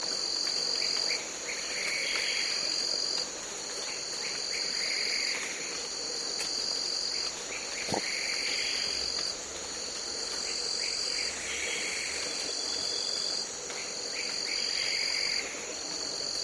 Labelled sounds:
Brown-rumped Foliage-gleaner (Automolus melanopezus)
- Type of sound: song
- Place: East of Loreto, Ecuador
- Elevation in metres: 450
- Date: 2010-12-20 8:00
- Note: Recorded with a Canon 7D camera in video mode!